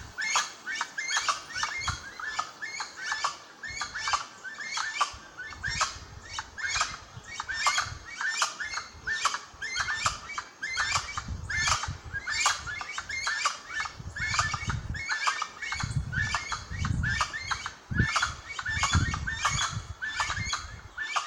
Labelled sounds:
Grey-headed Chachalaca (Ortalis cinereiceps)
- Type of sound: alarm call